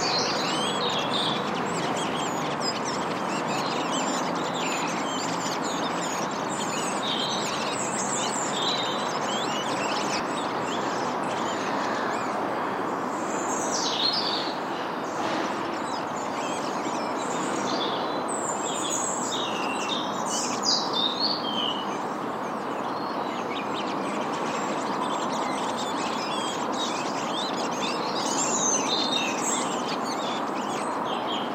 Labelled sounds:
Redwing (Turdus iliacus)